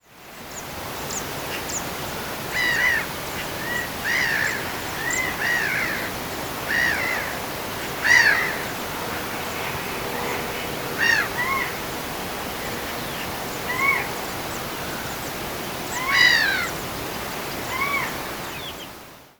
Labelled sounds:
Black-headed Gull (Chroicocephalus ridibundus)
- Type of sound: flight call
- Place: Marjal dels Moros (Sagunt), Valencia, Comunidad Valenciana, Spain
- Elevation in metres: 0
- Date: 2020-06-11 06:53
- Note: Entorno de campos abandonados en el perímetro del marjal